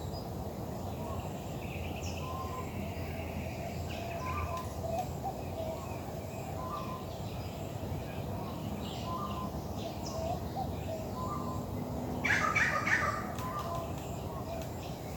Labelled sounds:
Black Butcherbird (Melloria quoyi)